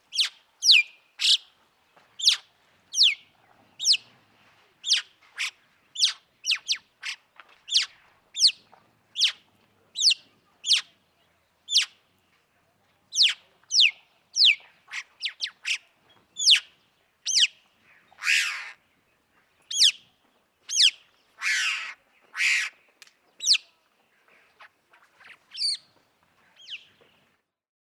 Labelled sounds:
Alpine Chough (Pyrrhocorax graculus)
- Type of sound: song